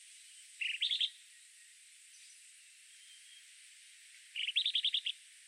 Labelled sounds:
Crested Finchbill (Spizixos canifrons)
- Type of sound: song
- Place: Doi Ang Khang, North Western Thailand, Thailand
- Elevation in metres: 1400
- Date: 2015-02-16 09:30